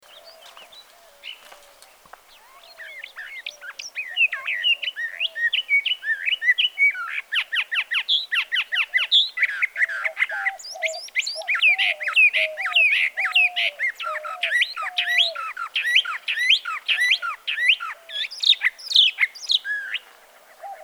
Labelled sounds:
Grey Thrasher (Toxostoma cinereum)
- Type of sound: call
- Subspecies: cinereum
- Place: Sierra Las Pirras, Baja California Sur, Mexico
- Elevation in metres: 1100
- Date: 2015-05-01 08:15